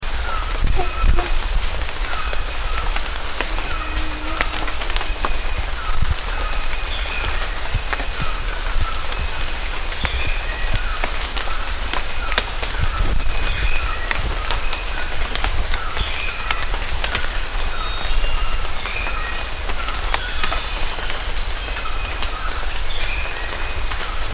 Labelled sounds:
White-whiskered Puffbird (Malacoptila panamensis)
- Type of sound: song
- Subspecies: poliopis
- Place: Ecuador Finca Cuatro Rios, San Miguel de Los Bancos, Pichincha, Ecuador
- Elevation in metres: 700
- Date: 2006-04-02 8:35